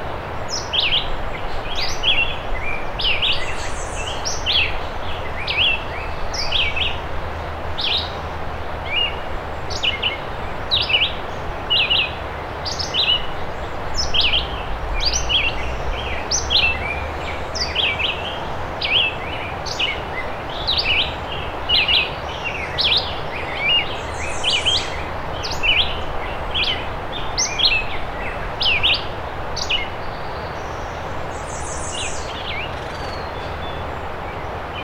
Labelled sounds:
Red-eyed Vireo (Vireo olivaceus)
- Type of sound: song